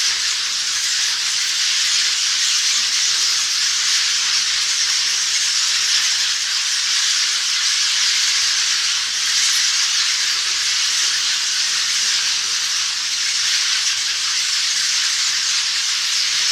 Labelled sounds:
Plume-toed Swiftlet (Collocalia affinis)